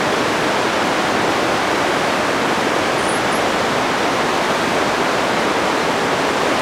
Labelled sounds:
New Zealand Rockwren (Xenicus gilviventris)
- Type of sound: call
- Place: Upper Otira Valley, New Zealand
- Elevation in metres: 1100
- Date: 2023-10-29 14:01
- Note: Pair feeding near mountain stream